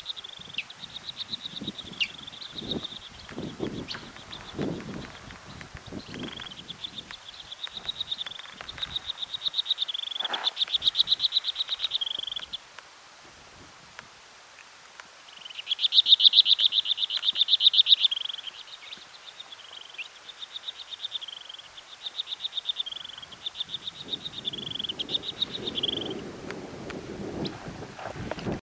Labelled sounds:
Rufous-banded Miner (Geositta rufipennis)
- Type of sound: song